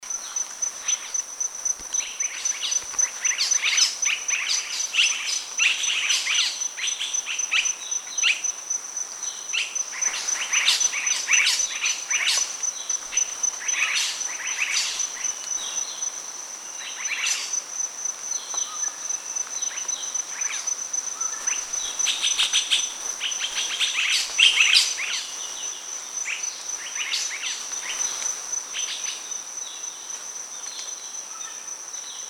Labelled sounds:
Grey-capped Cicadabird (Edolisoma remotum)
- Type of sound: call
- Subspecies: saturatius
- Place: Kolombangara, Hambere-Camp Prof route 450-600m, New Georgia Group, Western Province, Solomon Islands
- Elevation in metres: 400
- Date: 2015-09-07 10:54